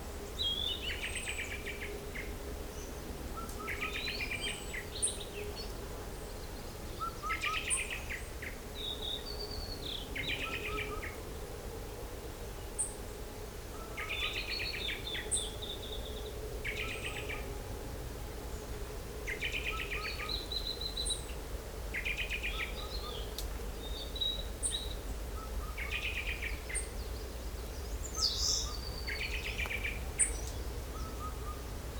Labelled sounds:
Grey-backed Thrush (Turdus hortulorum)
- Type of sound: call
- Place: Khasanskiy rayon, Primorskiy kray, Russian Federation
- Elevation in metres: 130
- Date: 2016-05-18 10:00